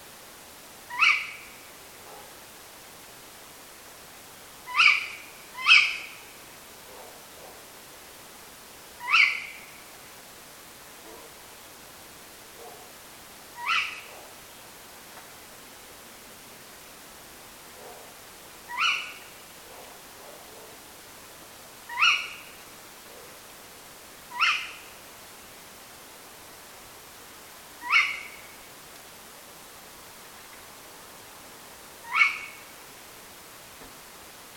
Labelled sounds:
Tawny Owl (Strix aluco)
- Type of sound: call